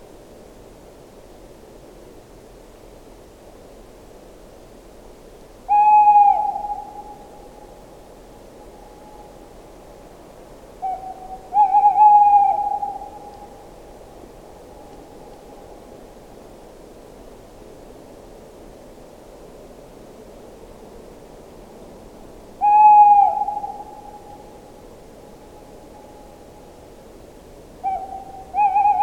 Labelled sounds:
Tawny Owl (Strix aluco)